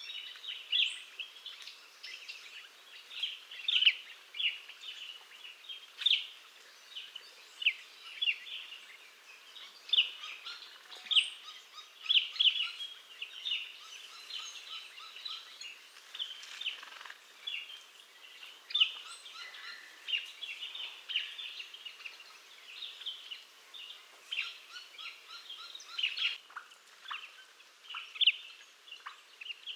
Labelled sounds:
Grey Silky-flycatcher (Ptiliogonys cinereus)
- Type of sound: call